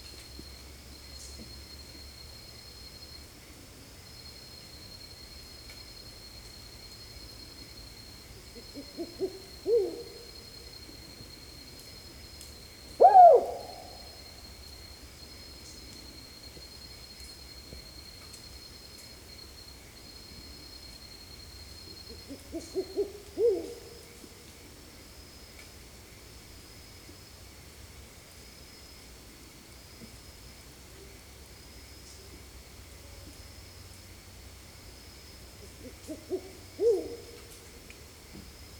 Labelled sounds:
Black-banded Owl (Strix huhula)